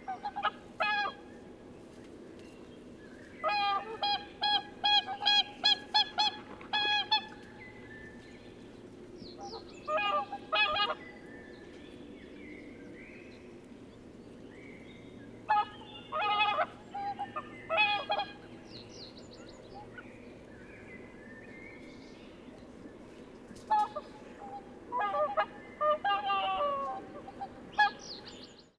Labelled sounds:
Whooper Swan (Cygnus cygnus)